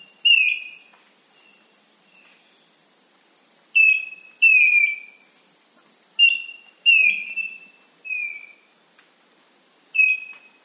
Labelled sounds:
Chestnut-backed Antbird (Poliocrania exsul)
- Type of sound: song